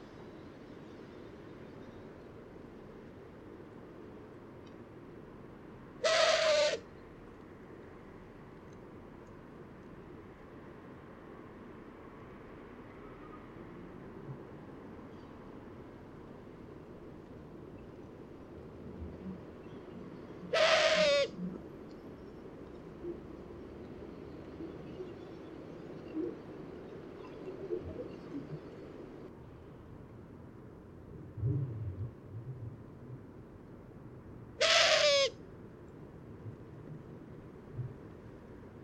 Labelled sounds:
Long-eared Owl (Asio otus)
- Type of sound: call